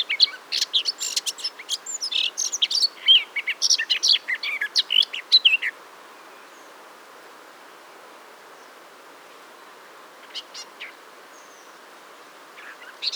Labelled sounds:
Garden Warbler (Sylvia borin)
- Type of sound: song